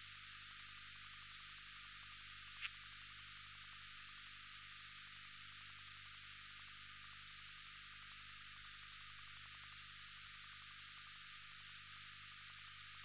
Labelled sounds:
Poecilimon affinis
- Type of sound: calling song